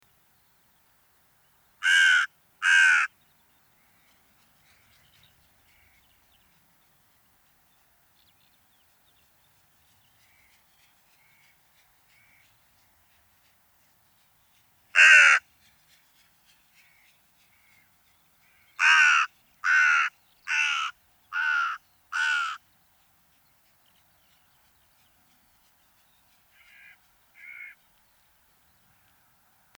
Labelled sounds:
Carrion Crow (Corvus corone)
- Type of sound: call, flight call
- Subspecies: corone
- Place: Deutsch Jahrndorf Kirche (near Deutsch Jahrndorf), Neusiedl am See, Burgenland, Austria
- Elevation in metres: 130
- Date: 2020-02-17 9:00